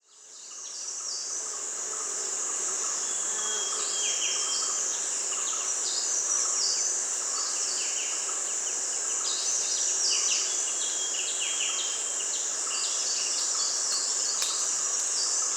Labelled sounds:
Dalat Shrike-babbler (Pteruthius annamensis)
- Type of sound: song, subsong
- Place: Di Linh District, Lâm Đồng, Vietnam
- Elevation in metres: 1200
- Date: 2024-01-04 11:00